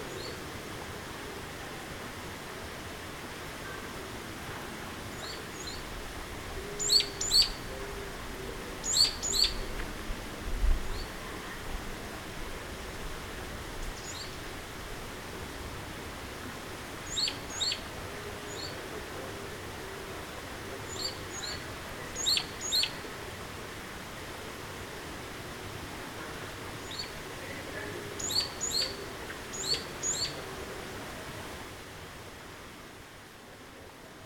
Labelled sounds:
Chiguanco Thrush (Turdus chiguanco)
- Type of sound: call